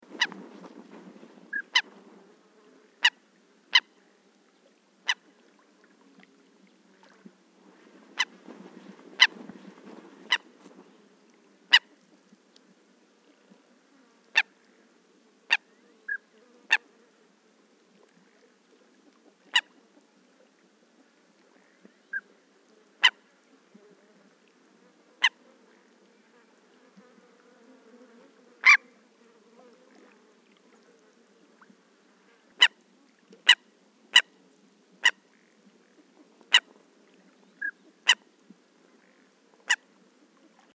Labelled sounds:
Andean Gull (Chroicocephalus serranus)
- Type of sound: call
- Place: Lago Umayo, Puno, Peru
- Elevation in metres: 3900
- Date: 2009-11-05 10:00